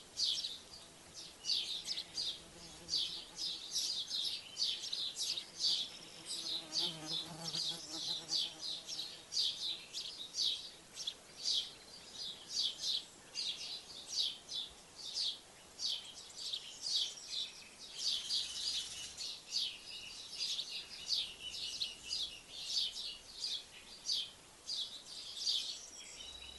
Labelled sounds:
House Sparrow (Passer domesticus)